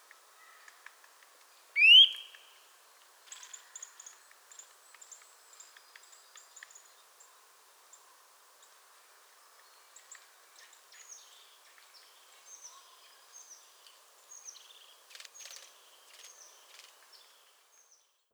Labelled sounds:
Eurasian Nuthatch (Sitta europaea)
- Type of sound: call